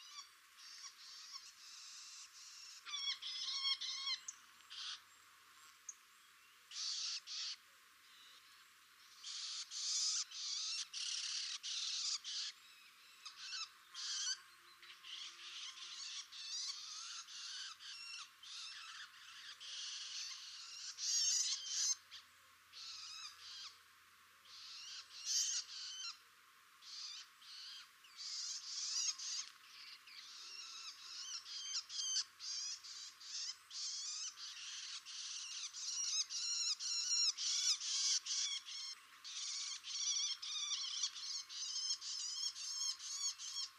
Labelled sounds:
Red-backed Shrike (Lanius collurio)
- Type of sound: call